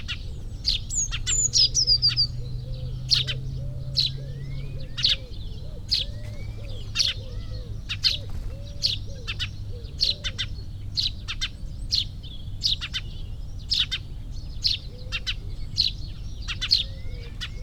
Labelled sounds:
Eurasian Tree Sparrow (Passer montanus)
- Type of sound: call